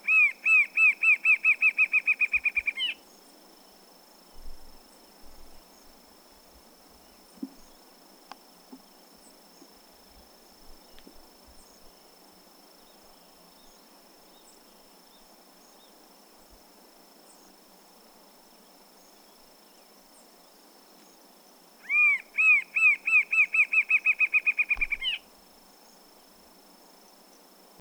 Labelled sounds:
Rufous-winged Antshrike (Thamnophilus torquatus)
- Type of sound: song